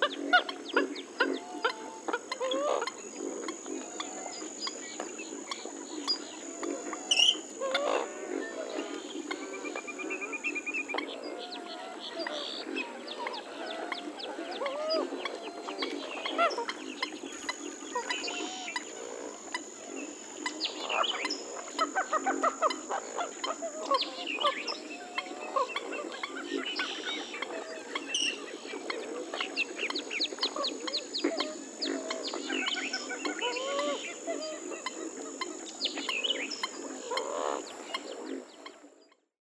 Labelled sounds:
Purple Gallinule (Porphyrio martinica)
- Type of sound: call